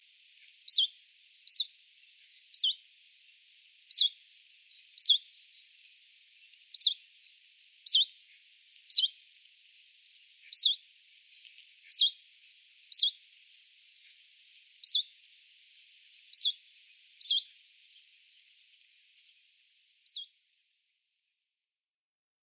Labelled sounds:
Common Chiffchaff (Phylloscopus collybita)
- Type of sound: call
- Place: Chevroux, Broye-Vully, Vaud, Switzerland
- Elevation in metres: 440
- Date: 2017-02-26 12:00